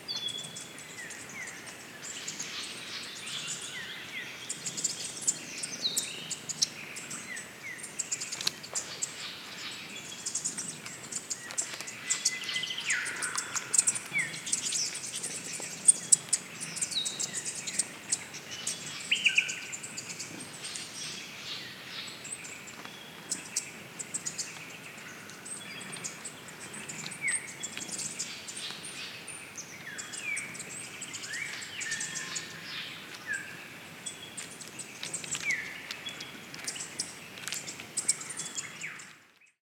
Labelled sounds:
Striated Thornbill (Acanthiza lineata)
- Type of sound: call